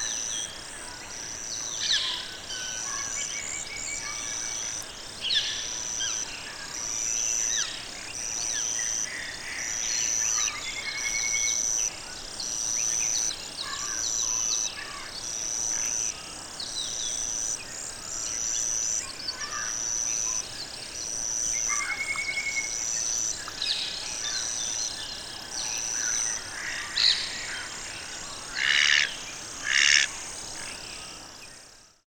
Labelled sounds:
Indian Spot-billed Duck (Anas poecilorhyncha)
- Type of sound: call